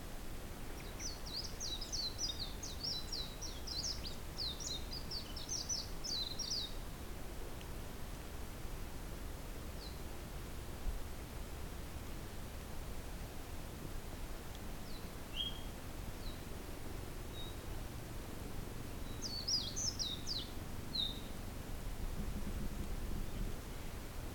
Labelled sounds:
Warbling White-eye (Zosterops japonicus)
- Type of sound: song